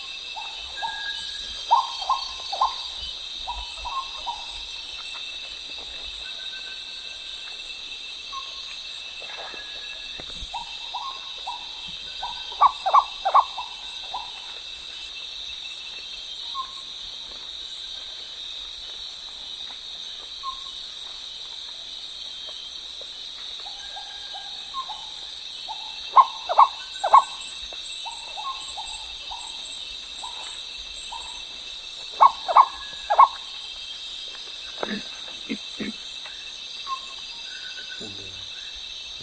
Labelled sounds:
Dulit Frogmouth (Batrachostomus harterti)
- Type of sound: call